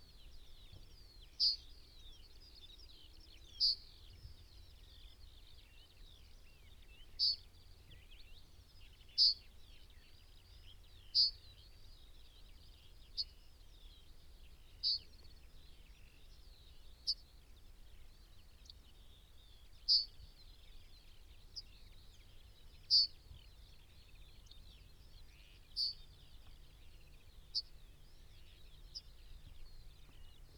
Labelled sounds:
Yellowhammer (Emberiza citrinella)
- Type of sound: call